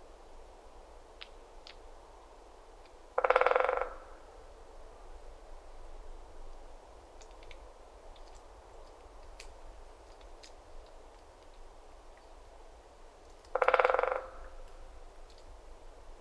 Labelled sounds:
Great Spotted Woodpecker (Dendrocopos major)